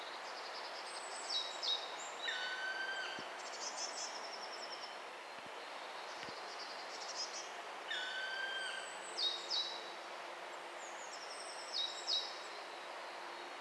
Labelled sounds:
Black Woodpecker (Dryocopus martius)
- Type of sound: call
- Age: adult
- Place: Forest NW Eckenhagen, Germany
- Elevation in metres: 340
- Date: 2023-02-22 10:19